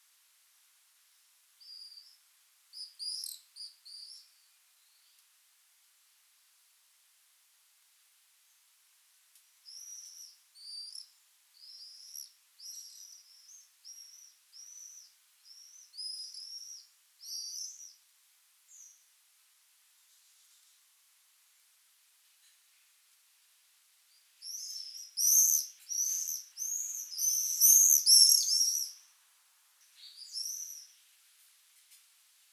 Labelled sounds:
Common Swift (Apus apus)
- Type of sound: song